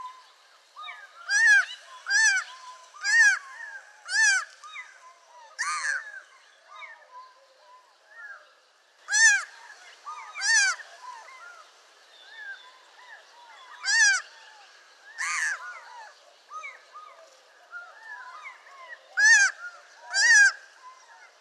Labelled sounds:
Sinaloa Crow (Corvus sinaloae)
- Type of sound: call